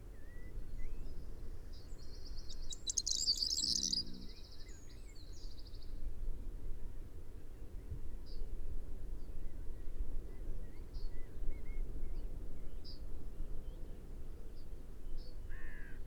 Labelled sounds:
Corn Bunting (Emberiza calandra)
- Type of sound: song